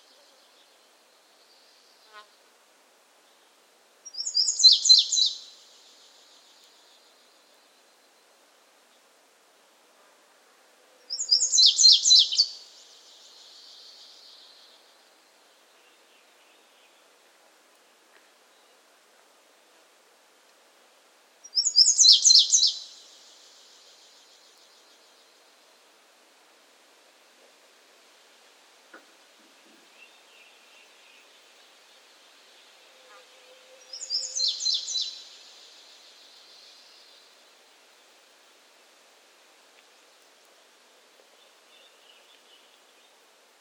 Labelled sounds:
Indigo Bunting (Passerina cyanea)
- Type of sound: song